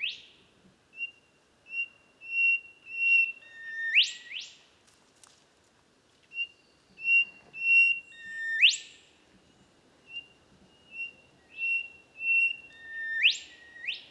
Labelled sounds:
Australian Golden Whistler (Pachycephala pectoralis)
- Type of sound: song